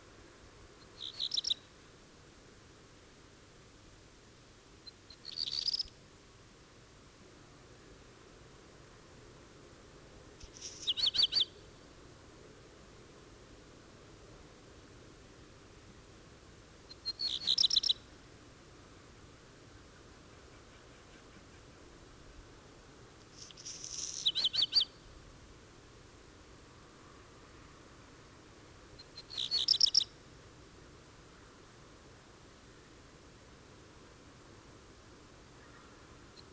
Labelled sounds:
Black Redstart (Phoenicurus ochruros)
- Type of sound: song